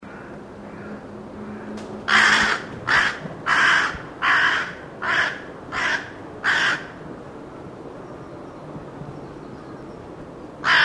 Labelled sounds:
Carrion Crow (Corvus corone)
- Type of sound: alarm call, call
- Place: Aniva, Anivskii, Sakhalin Oblast, Russian Federation
- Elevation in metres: 0
- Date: 2013-07-14 13:00